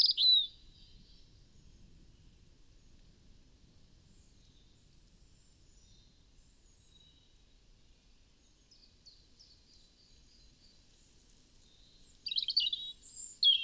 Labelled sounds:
European Robin (Erithacus rubecula)
- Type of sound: song